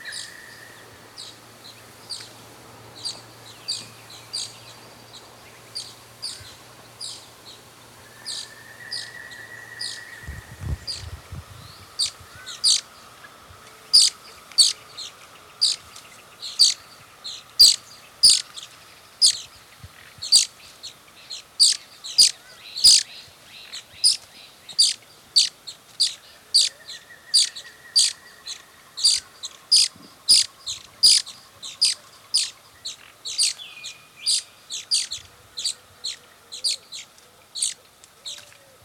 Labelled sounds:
Dusky-tailed Antbird (Drymophila malura)
- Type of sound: call